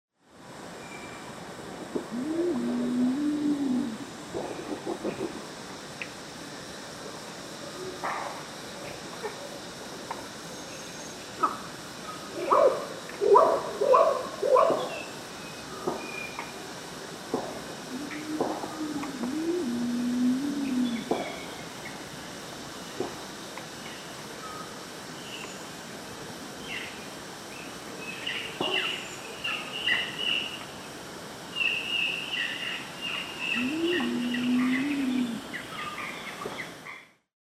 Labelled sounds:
Red-knobbed Imperial Pigeon (Ducula rubricera)
- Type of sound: call
- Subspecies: rufigula
- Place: Kaitare'ei, Kunua District, Autonomous Region of Bougainville, Papua New Guinea
- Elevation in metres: 700
- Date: 2019-10-22 15:05
- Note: Birds not seen. Two call types, including the diagnositc repeated rrAAow. The other deep notes are probably this species; could be confused with D. pistrinaria; rare at this elevaiton but one bird was seen at this site (D. rubricera much more common here)